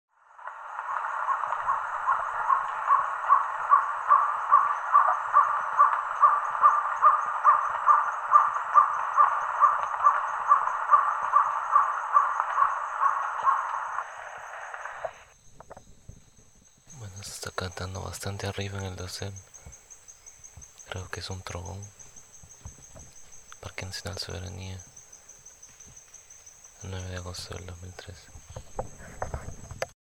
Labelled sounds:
Slaty-tailed Trogon (Trogon massena)
- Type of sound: song
- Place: Pipeline Road, Panama
- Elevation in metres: 70
- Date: 2013-08-09